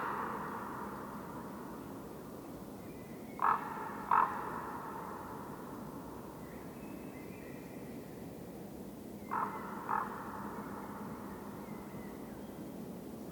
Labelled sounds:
Northern Raven (Corvus corax)